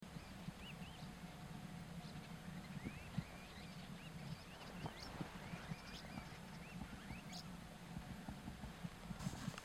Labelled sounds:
Hooded Robin (Melanodryas cucullata)
- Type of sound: call
- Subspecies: cucullata
- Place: Brookfield Conservation Park, SA, Australia
- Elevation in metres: 80
- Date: 2015-07-20 09:00
- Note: A group of Hooded Robins were chasing eachother when I recorded this. There was also an Australasian Pipit nearby. Both species can be heard in this recording